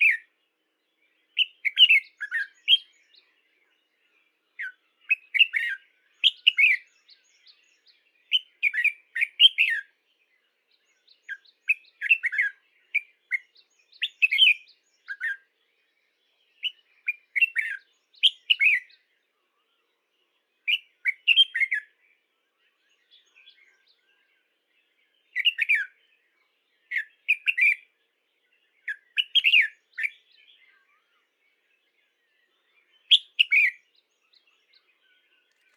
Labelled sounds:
Red-whiskered Bulbul (Pycnonotus jocosus)
- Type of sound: song